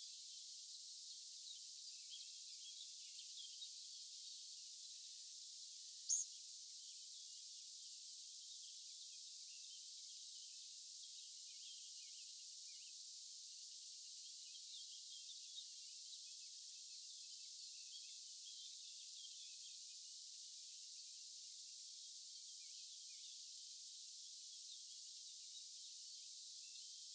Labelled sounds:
Tree Pipit (Anthus trivialis)
- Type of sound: flight call